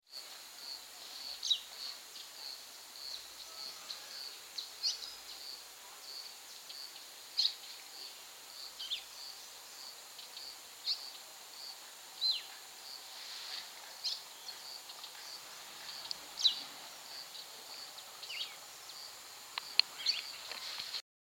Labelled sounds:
Red-cowled Cardinal (Paroaria dominicana)
- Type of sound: song
- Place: Belo Oriente, Minas Gerais, Brazil
- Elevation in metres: 260
- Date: 2014-03-29 11:00